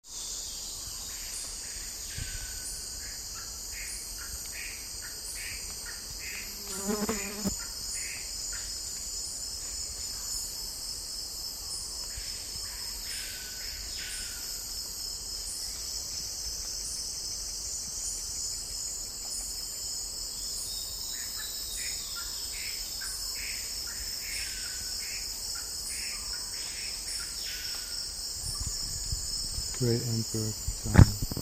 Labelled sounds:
Grey Antbird (Cercomacra cinerascens)
- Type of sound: song
- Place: Sani lodge, Napo, Ecuador
- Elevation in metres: 200
- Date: 2006-11-28 9:00
- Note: faint